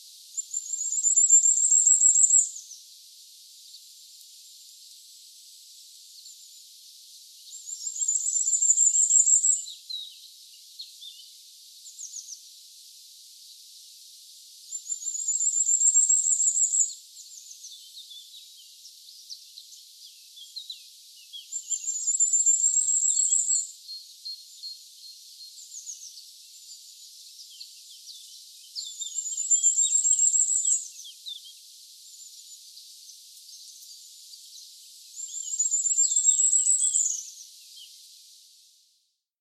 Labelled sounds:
Common Firecrest (Regulus ignicapilla)
- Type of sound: song
- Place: Manso, Haute-Corse, Corse, France
- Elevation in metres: 800
- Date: 2015-05-10 14:30